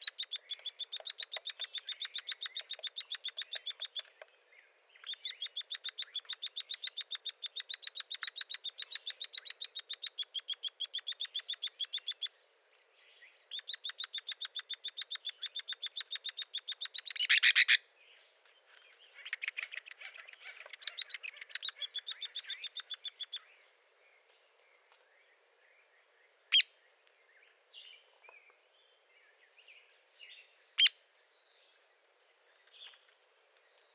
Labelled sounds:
Arizona Woodpecker (Leuconotopicus arizonae)
- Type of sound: begging call